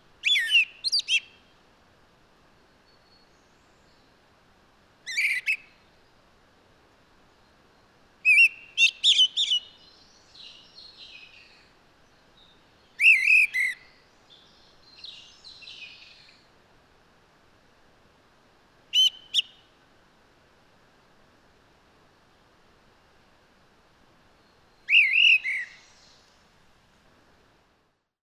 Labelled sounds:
Grey-winged Blackbird (Turdus boulboul)
- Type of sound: song